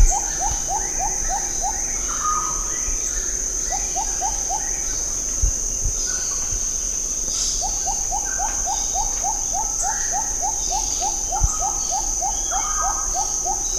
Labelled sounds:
Amboyna Cuckoo-Dove (Macropygia amboinensis)
- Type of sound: song